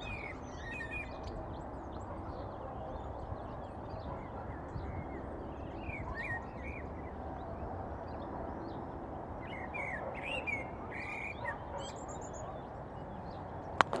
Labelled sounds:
Common Blackbird (Turdus merula)
- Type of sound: song